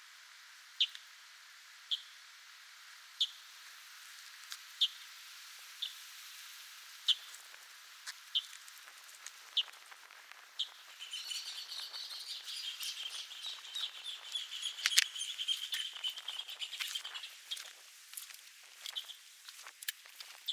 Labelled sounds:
Chalk-browed Mockingbird (Mimus saturninus)
- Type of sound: call